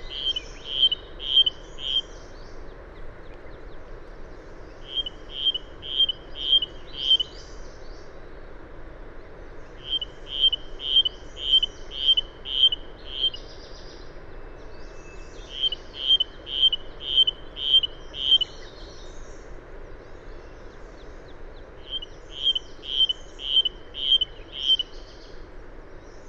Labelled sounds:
Sichuan Bush Warbler (Locustella chengi)
- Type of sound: song